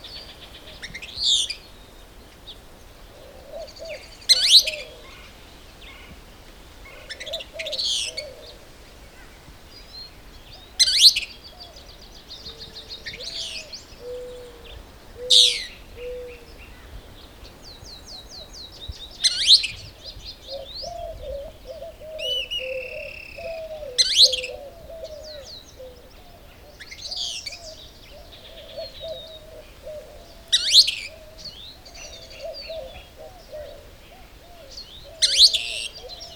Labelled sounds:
Thick-billed Kingbird (Tyrannus crassirostris)